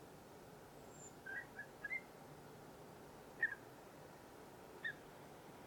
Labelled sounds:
Eurasian Curlew (Numenius arquata)
- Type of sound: nocturnal flight call
- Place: Viby, Aarhus Municipality, Central Denmark Region, Denmark
- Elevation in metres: 50
- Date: 2023-04-18 01:30
- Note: Call of a redwing followed by a Eurasian Curlew